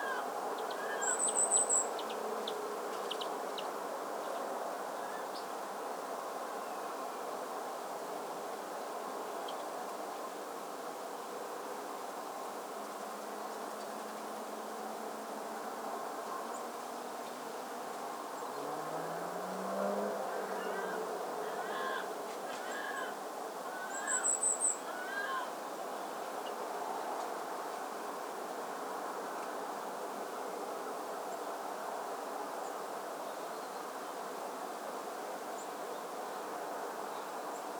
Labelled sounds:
Goldcrest (Regulus regulus)
- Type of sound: call
- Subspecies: regulus
- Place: Knott End-on-Sea, Fylde, Lancashire, England, United Kingdom
- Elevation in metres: 0
- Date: 2020-09-28 08:48